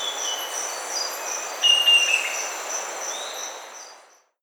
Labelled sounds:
Cinnamon Woodpecker (Celeus loricatus)
- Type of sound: call
- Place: Rio Claro, Doradal, Antioquia, Colombia
- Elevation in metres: 400
- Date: 2020-03-13 16:30